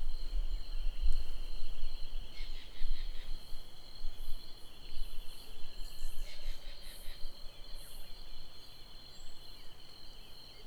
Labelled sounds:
Scaled Antpitta (Grallaria guatimalensis)
- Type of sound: song